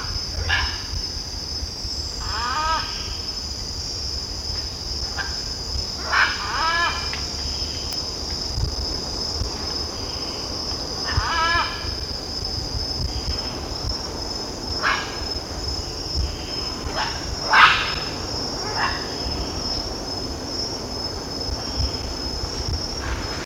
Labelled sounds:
Scarlet Macaw (Ara macao)
- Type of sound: call